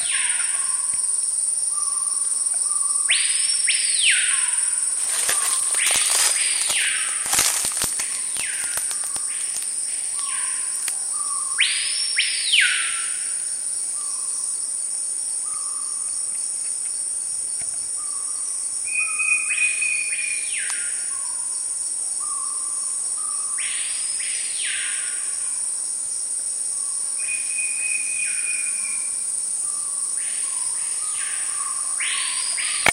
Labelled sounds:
Screaming Piha (Lipaugus vociferans)
- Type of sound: song
- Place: Parque Ecológico de Gunma, Santa Bárbara do Pará, State of Pará, Brazil
- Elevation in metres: 40
- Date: 2014-10-27 12:40